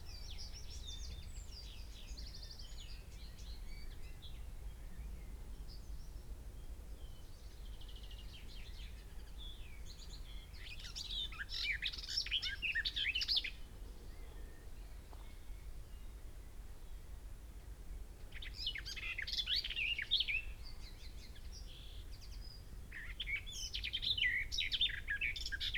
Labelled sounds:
Garden Warbler (Sylvia borin)
- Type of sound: song